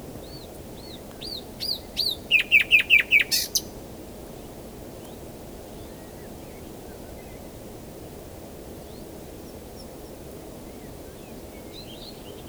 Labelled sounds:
Common Nightingale (Luscinia megarhynchos)
- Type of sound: song